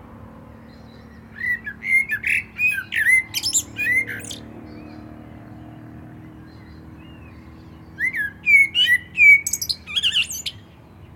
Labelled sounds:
Common Blackbird (Turdus merula)
- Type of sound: song